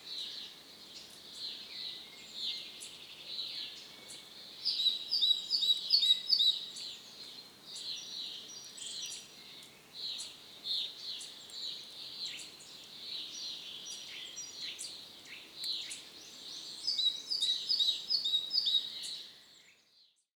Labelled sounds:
Great Tit (Parus major)
- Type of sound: song